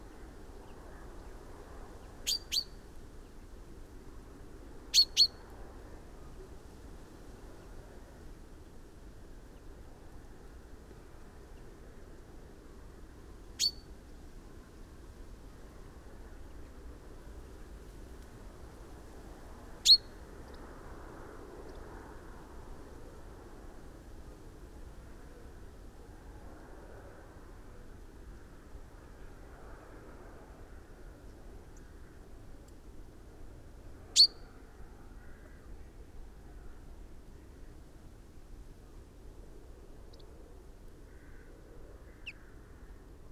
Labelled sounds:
Common Chaffinch (Fringilla coelebs)
- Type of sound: call
- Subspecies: coelebs
- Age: adult
- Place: Ryedale District, (near Helperthorpe), North Yorkshire, England, United Kingdom
- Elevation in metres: 80
- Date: 2019-09-27 08:06